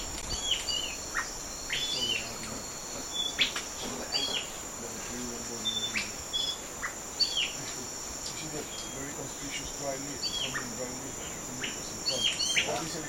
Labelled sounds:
Black-billed Thrush (Turdus ignobilis)
- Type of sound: call
- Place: Cordillera Escalera, Koepcke's Hermit feeding station, San Martin, Peru
- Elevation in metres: 750
- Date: 2014-05-20 10:30